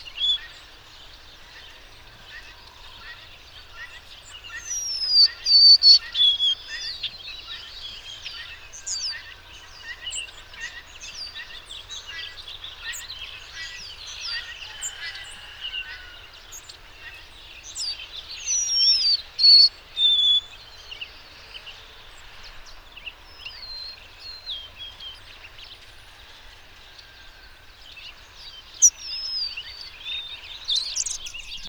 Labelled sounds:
Golden-crowned Sparrow (Zonotrichia atricapilla)